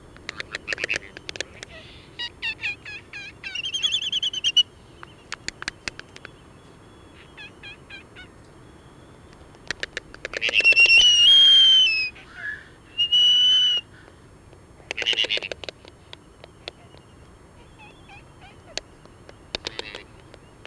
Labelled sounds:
Laysan Albatross (Phoebastria immutabilis)
- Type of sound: call